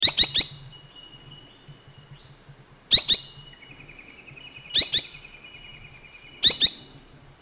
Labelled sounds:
Australian Logrunner (Orthonyx temminckii)
- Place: Kenilworth, Sunshine Coast Regional, Queensland, Australia
- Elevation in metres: 140
- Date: 2021-04-15 11:30
- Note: A bird feeding in leaf litter under lantana